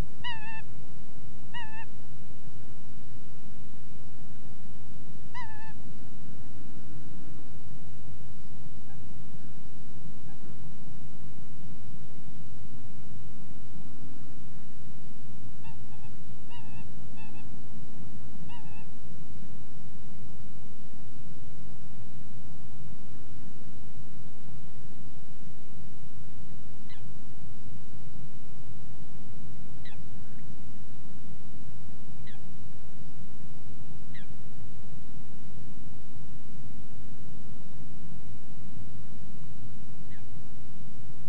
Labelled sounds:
Eurasian Coot (Fulica atra)
- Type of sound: nocturnal flight call